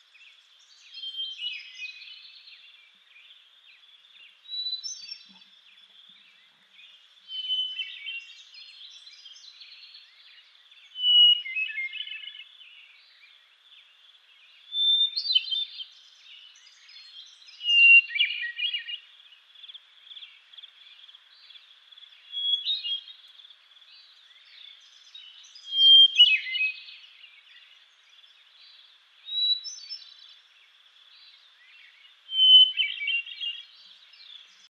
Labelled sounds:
Hermit Thrush (Catharus guttatus)